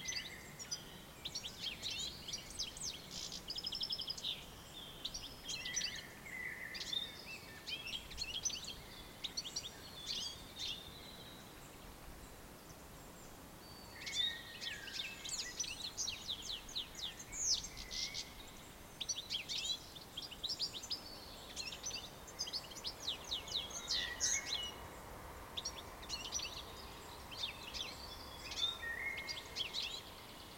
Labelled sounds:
European Goldfinch (Carduelis carduelis)
- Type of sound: song